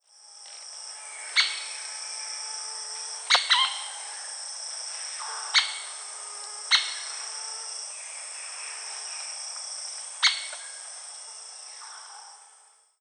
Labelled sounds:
Olive-backed Foliage-gleaner (Automolus infuscatus)
- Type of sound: call
- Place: Madre de Dios, CICRA-Los Amigos Research Station, Peru
- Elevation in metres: 280
- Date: 2010-08-23
- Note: natural conditions; seemed aggitated and had bug in mouth; understory of lowland tropical forest; Field Number: JRS 129